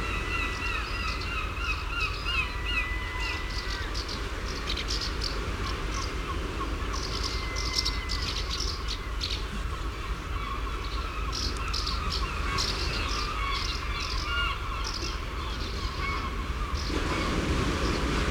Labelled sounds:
Common House Martin (Delichon urbicum)